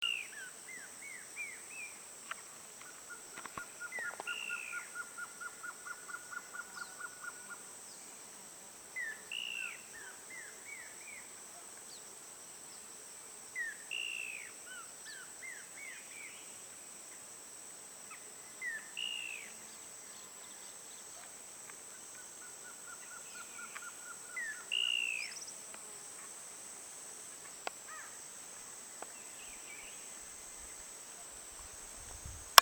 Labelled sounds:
Riparian Antbird (Cercomacroides fuscicauda)
- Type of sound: song
- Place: Rio Branco, State of Acre, Brazil
- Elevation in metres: 200
- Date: 2015-07-23 10:18
- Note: Recorded in the "Ramal do Noca" a vicinal of Transacreana road, east of Acre, Brazil